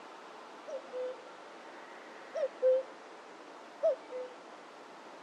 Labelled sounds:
Common Cuckoo (Cuculus canorus)
- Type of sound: song
- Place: Lokeren, Oost-Vlaanderen, Vlaanderen, Belgium
- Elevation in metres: 0
- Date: 2020-05-02 05:00